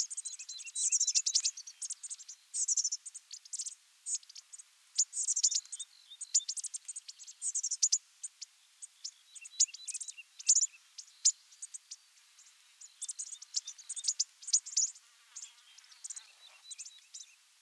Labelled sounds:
American Bushtit (Psaltriparus minimus)
- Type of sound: call